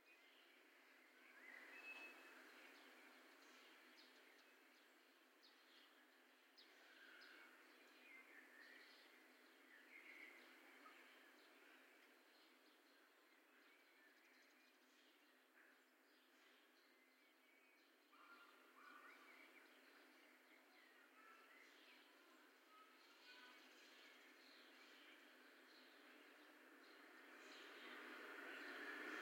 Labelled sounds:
Common Blackbird (Turdus merula)